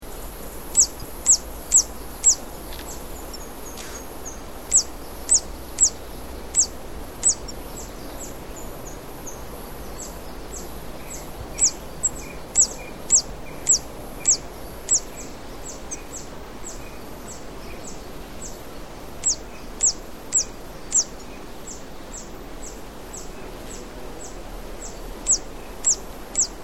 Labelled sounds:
White-bellied Hummingbird (Elliotomyia chionogaster)
- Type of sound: song
- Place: Along road down to the Río Khatu; near Inquisivi, La Paz, Bolivia
- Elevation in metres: 2050
- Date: 1994-01-28 10:00
- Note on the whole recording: Sunny